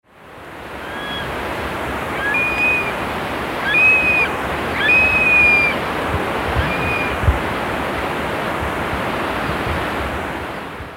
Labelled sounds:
Black-and-chestnut Eagle (Spizaetus isidori)
- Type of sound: begging call
- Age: juvenile
- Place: Loja: Cajanuma, Ecuador
- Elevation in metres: 2600
- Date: 2000-04-30 11:20